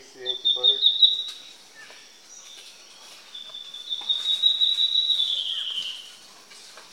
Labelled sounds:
Rufous-faced Antbird (Myrmelastes rufifacies)
- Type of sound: song
- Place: Igarapé Marmelo, Machadinho d'Oeste, Rondônia, Brazil
- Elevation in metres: 80
- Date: 2018-07-26 06:30